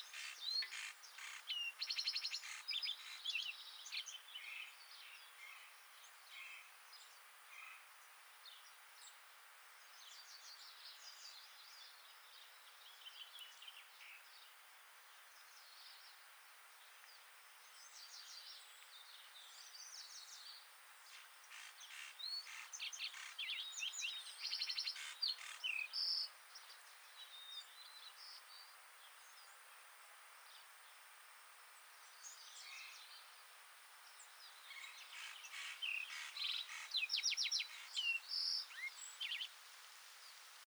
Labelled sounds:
Lark Sparrow (Chondestes grammacus)
- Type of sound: song